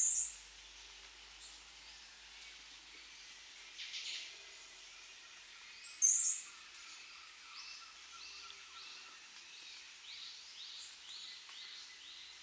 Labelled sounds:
Uniform Finch (Haplospiza unicolor)
- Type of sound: song